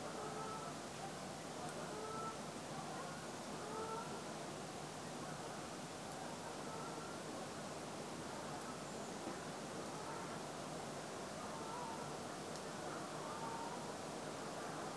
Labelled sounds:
Canada Goose (Branta canadensis)